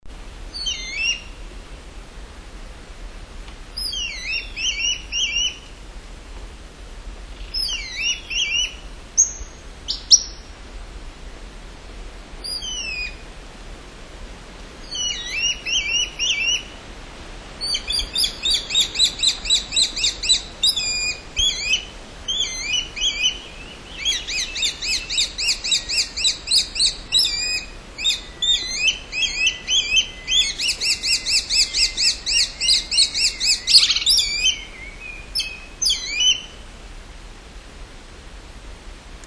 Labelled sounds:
Dusky Broadbill (Corydon sumatranus)
- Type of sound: call
- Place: Kaeng Krachan National Park, Thailand
- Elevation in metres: 500
- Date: 2009-12-21 15:14